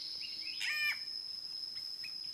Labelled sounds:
Racket-tailed Treepie (Crypsirina temia)
- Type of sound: call
- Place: Wat Tham Prathun (Tham Prathun Temple), Chonburi, Thailand
- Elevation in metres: 170
- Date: 2020-05-18 13:00